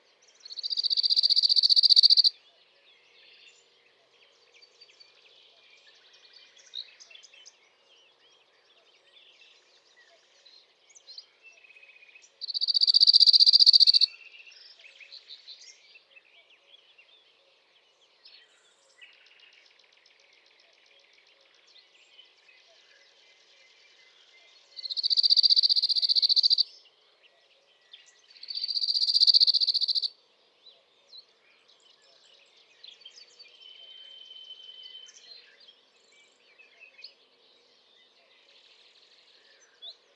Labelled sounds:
Cirl Bunting (Emberiza cirlus)
- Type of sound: resonant song, song
- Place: Fontainebleau, Seine-et-Marne, Île-de-France, France
- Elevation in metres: 130
- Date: 2020-05-18 06:00